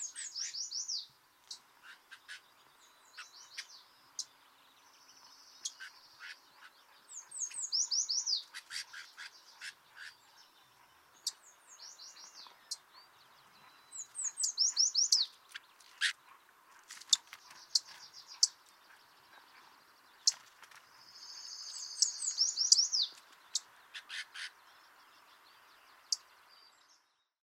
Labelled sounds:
Lincoln's Sparrow (Melospiza lincolnii)
- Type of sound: call